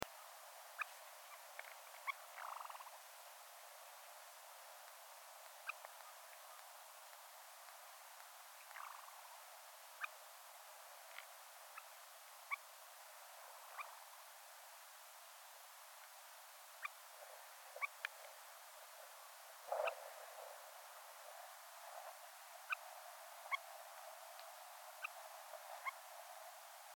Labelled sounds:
Cream-colored Courser (Cursorius cursor)
- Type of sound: alarm call, call
- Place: Parque Natural Jandía (near Pájara), Las Palmas, Canary Islands, Spain
- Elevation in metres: 70
- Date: 2012-02-23 10:58
- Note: Lovely birds, a pair / two birds and they seemed to mistrust my presence, so perhaps alarm calls? Highpass 300Hz, volume up